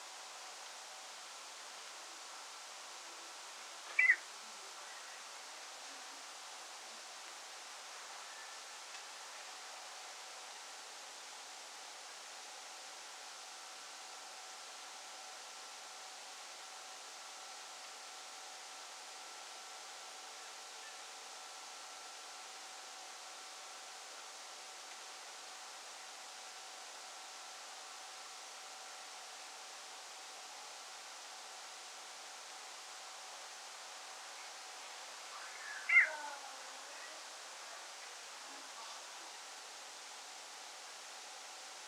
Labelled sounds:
Little Bittern (Ixobrychus minutus)
- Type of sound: nocturnal flight call
- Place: Ida Gerhard, Netherlands
- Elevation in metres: 10
- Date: 2020-04-27 23:10
- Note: 2 calls at 0:03 and 0:35